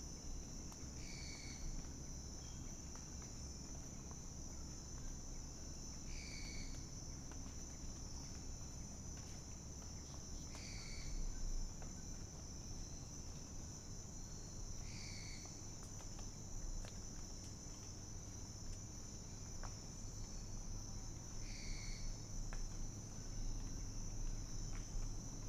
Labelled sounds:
Double-banded Pygmy Tyrant (Lophotriccus vitiosus)
- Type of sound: song